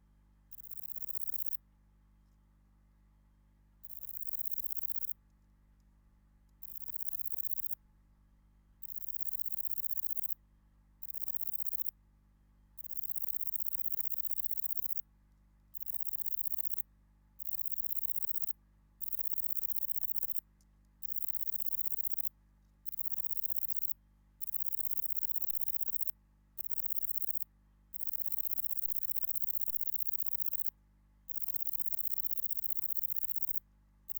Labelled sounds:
Bicolorana bicolor
- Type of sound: calling song